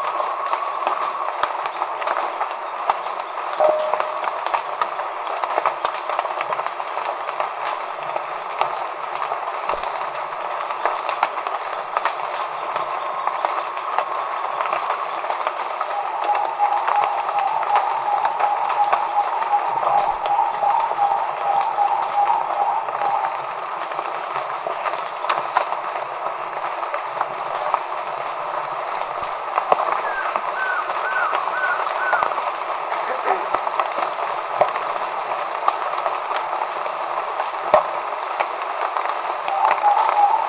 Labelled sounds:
Spot-winged Wood Quail (Odontophorus capueira)
- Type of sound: song